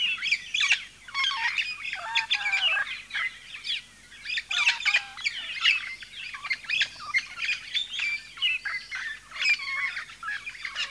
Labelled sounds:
Red-lored Amazon (Amazona autumnalis)
- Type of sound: call